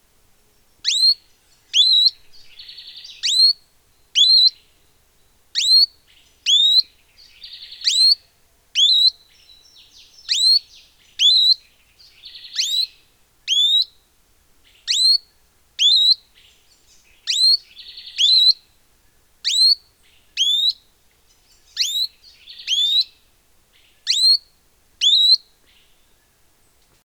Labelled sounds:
Ochre-cheeked Spinetail (Synallaxis scutata)